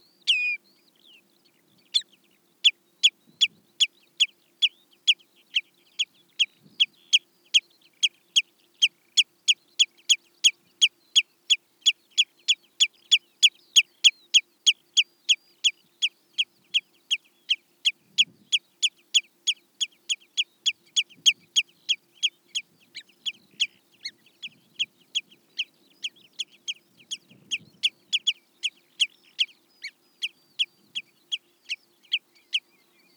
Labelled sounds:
Common Redshank (Tringa totanus)
- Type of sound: alarm call, call
- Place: Ottenby, Öland, Sweden
- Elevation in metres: 0
- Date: 1979-06-02 08:30
- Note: Calls from a bird standing on a stone. (Old tape recording.)